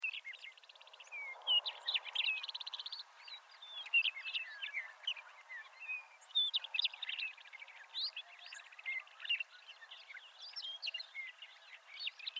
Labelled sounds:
Western Meadowlark (Sturnella neglecta)
- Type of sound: call, song
- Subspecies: neglecta
- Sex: male, uncertain
- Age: adult
- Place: San Bernardino National Wildlife Refuge, Cochise County, Arizona, United States
- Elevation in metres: 1100
- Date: 2020-02-02 08:08
- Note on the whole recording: dispersed flock of about 85 wintering birds, nearly all Western (Eastern calls audible a couple of times); majority not singing; those singing generally singing from the ground; flock moving along with small groups flying forward periodically; intervals shortened at 4:53 and 7:05; almost the whole flock flew at one point, at which time they were silent; perhaps a moderate amount of subsong?